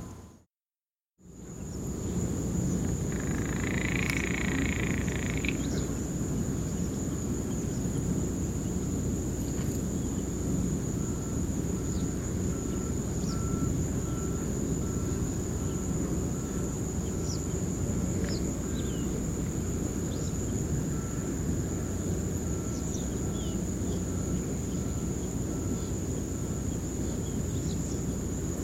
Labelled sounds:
Baillon's Crake (Zapornia pusilla)
- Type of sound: song